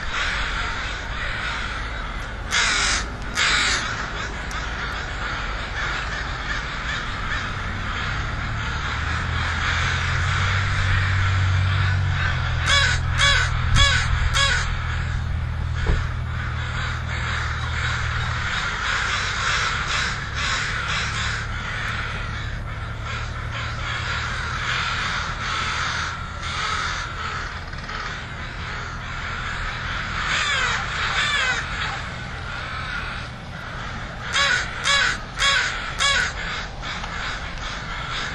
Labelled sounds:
American Crow (Corvus brachyrhynchos)
- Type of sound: call